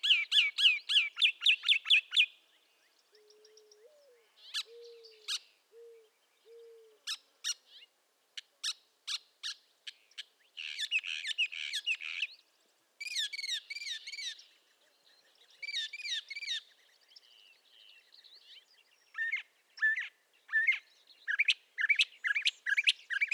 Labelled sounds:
Northern Mockingbird (Mimus polyglottos)